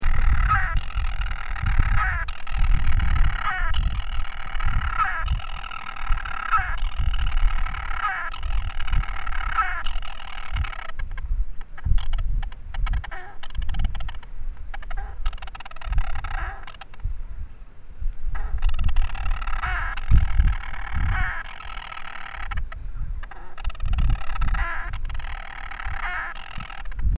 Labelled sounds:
European Storm Petrel (Hydrobates pelagicus)
- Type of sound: call
- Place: Sandwick, Shetland Islands, Scotland, United Kingdom
- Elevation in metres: 10
- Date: 2021-05-17 23:30
- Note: Calls from bird in wall